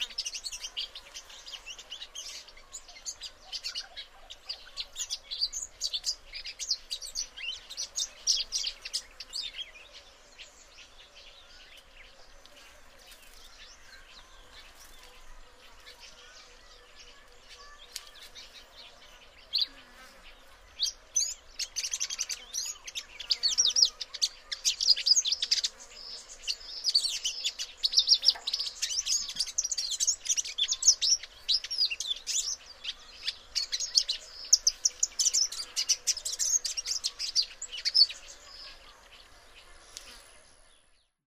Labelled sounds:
African Blue Flycatcher (Elminia longicauda)